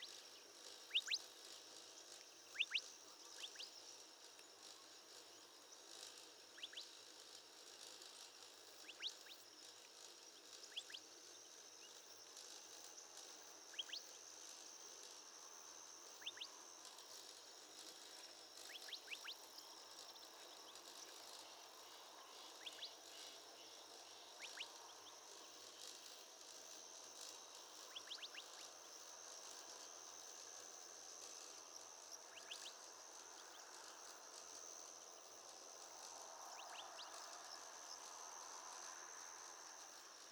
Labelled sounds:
Curve-billed Thrasher (Toxostoma curvirostre)
- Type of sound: call